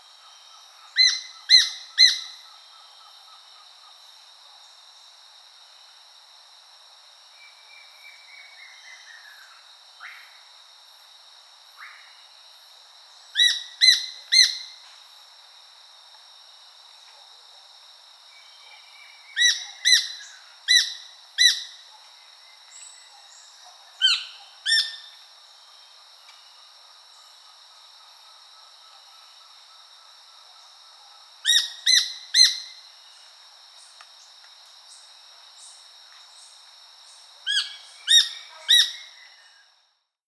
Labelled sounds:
Black-billed Treehunter (Thripadectes melanorhynchus)
- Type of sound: song
- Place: Napo: V.Sumaco: "Wild Sumaco Lodge" (500 m N), Ecuador
- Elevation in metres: 1500
- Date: 2017-10-11 06:30